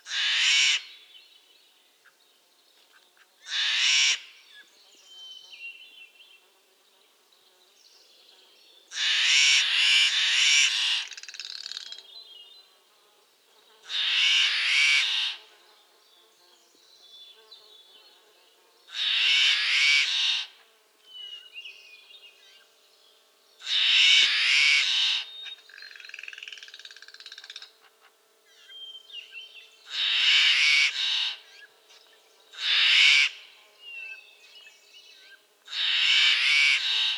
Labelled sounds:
Steller's Jay (Cyanocitta stelleri)
- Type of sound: call